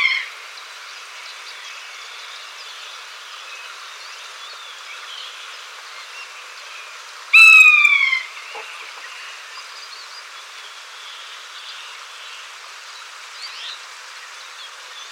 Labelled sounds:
Rough-legged Buzzard (Buteo lagopus)